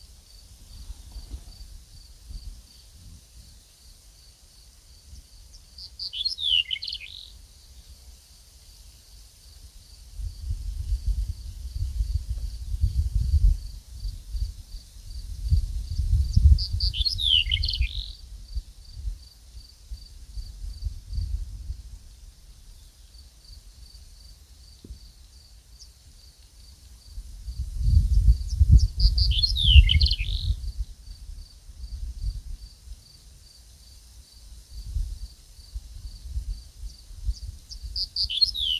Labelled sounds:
Black-headed Bunting (Emberiza melanocephala)
- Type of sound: song